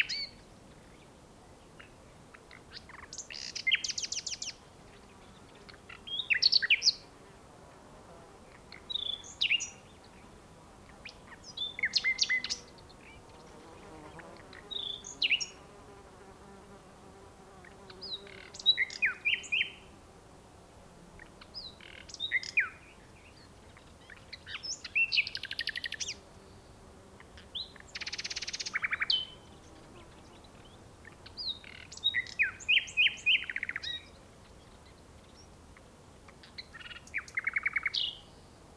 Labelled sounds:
Common Nightingale (Luscinia megarhynchos)
- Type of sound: song